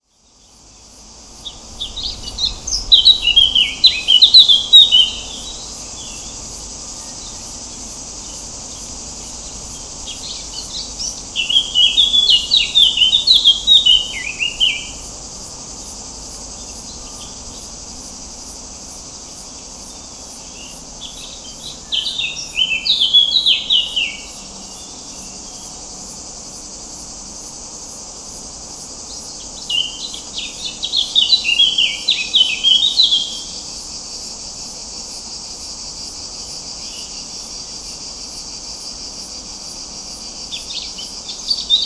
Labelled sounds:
Eurasian Blackcap (Sylvia atricapilla)
- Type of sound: song
- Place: Rende, Provincia di Cosenza, Calabria, Italy
- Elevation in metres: 140
- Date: 2022-07-28 13:08